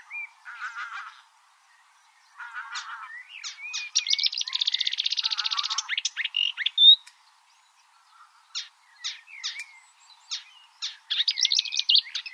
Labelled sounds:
Marsh Warbler (Acrocephalus palustris)
- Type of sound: song